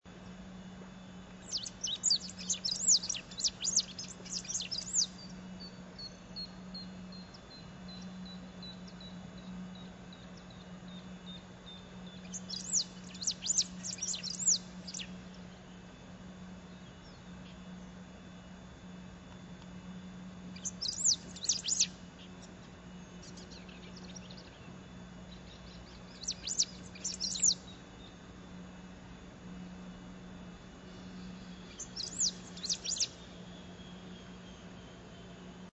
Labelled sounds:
Pampa Finch (Embernagra platensis)
- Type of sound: song
- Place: Piriápolis, Uruguay
- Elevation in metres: 50
- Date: 2006-02-23 8:10